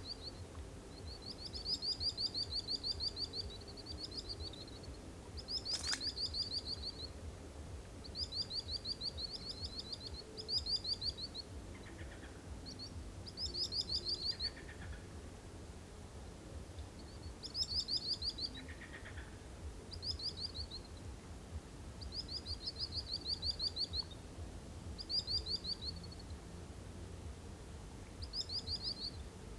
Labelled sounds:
Common Sandpiper (Actitis hypoleucos)
- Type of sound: call